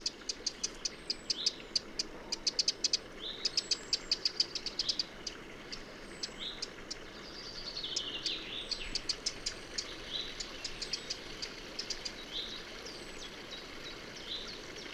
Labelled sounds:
Eurasian Wren (Troglodytes troglodytes)
- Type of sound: alarm call
- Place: Baggböle, Umeå, Västerbottens län, Sweden
- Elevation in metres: 10
- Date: 2018-04-18 08:00